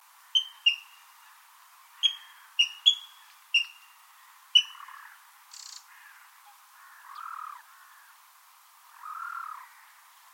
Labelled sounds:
Water Rail (Rallus aquaticus)
- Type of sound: call
- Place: Gampelen, Erlach, Bern, Switzerland
- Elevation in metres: 440
- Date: 2016-02-17 17:45